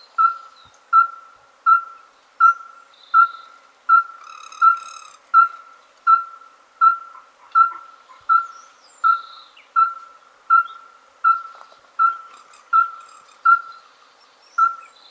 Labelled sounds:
Yellow-fronted Tinkerbird (Pogoniulus chrysoconus)
- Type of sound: song